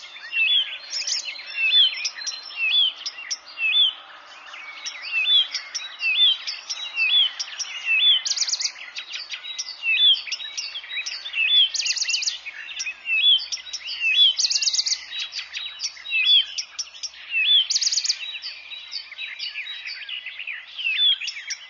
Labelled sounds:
Blyth's Reed Warbler (Acrocephalus dumetorum)